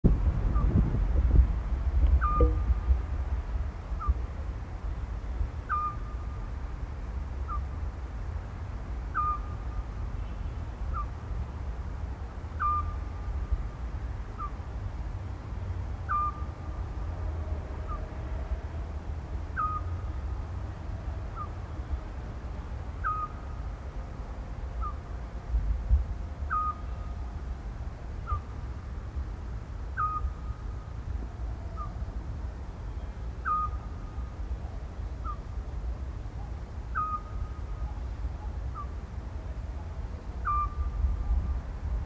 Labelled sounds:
Cyprus Scops Owl (Otus cyprius)
- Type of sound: song
- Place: Aglantzia, Nicosia, Cyprus
- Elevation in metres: 160
- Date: 2018-03-26 19:50